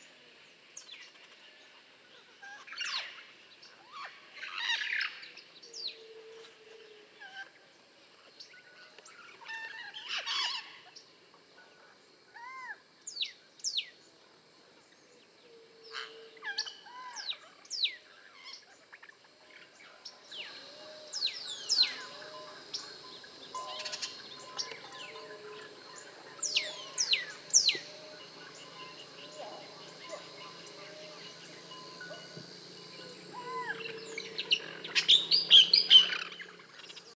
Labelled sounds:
White-fronted Amazon (Amazona albifrons)
- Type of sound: call